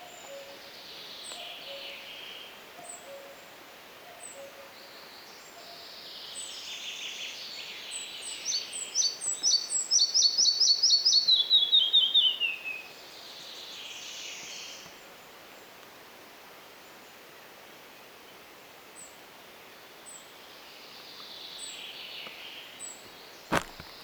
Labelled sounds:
Red-breasted Flycatcher (Ficedula parva)